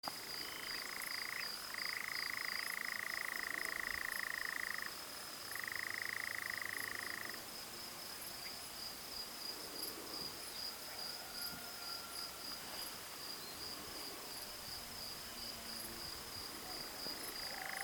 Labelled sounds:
European Nightjar (Caprimulgus europaeus)
- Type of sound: call, song
- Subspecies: meridionalis
- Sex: male
- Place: Abchasia, Pizunda, Georgia
- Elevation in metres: 80
- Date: 2014-08-22 06:00